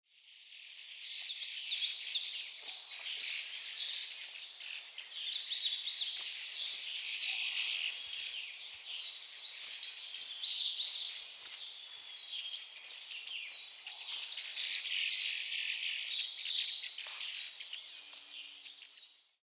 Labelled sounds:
Ferruginous Flycatcher (Muscicapa ferruginea)
- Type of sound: call
- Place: Lava, Darjeeling, West Bengal, India
- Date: 2001-04-06